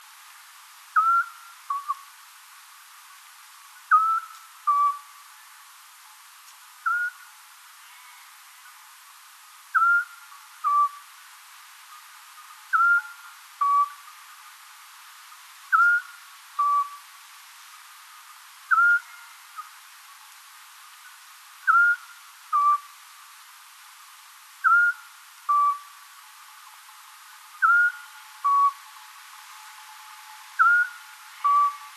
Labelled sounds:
Eurasian Scops Owl (Otus scops)
- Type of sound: song
- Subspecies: mallorcae
- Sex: female, male
- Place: Monasteiro Lluc, Serra Tramuntana, Spain
- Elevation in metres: 480
- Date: 2017-03-12 22:30